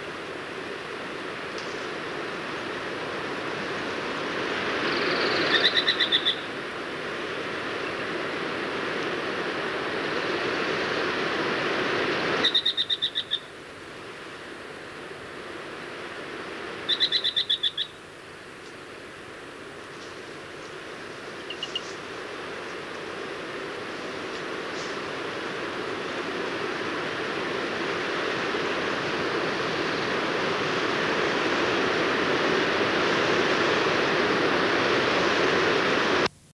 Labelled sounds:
Vilcabamba Tapaculo (Scytalopus urubambae)